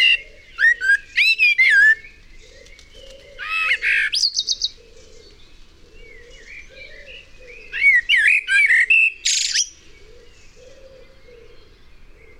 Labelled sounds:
Common Blackbird (Turdus merula)
- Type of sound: song